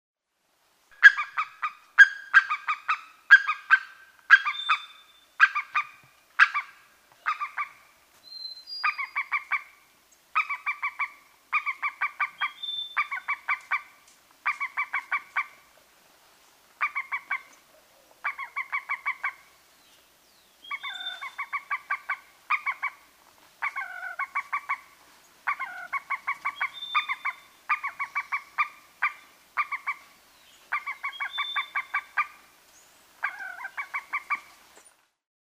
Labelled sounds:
Band-tailed Guan (Penelope argyrotis)
- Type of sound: Call
- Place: Chamicero del Perijá Proaves Reserve, Cesar, Colombia
- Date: 2021-11-11 17:00